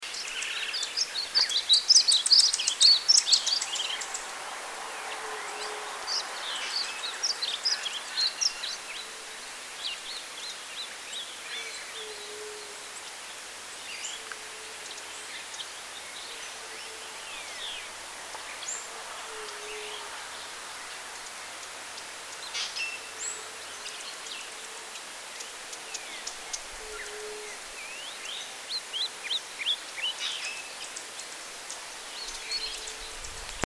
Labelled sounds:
Painted Bunting (Passerina ciris)
- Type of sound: song
- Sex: female
- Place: Copala, Concordia, Sinaloa, Mexico
- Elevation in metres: 550
- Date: 2015-04-16 08:38
- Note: Bird in female plumage singing